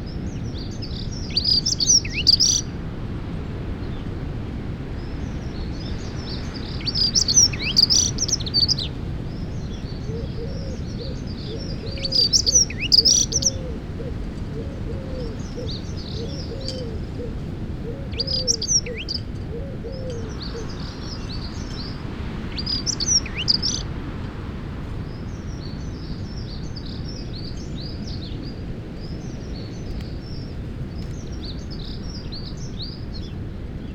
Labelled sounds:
Dunnock (Prunella modularis)
- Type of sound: song